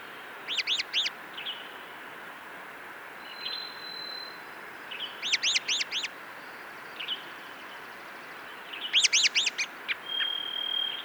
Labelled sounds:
American Robin (Turdus migratorius)
- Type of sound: call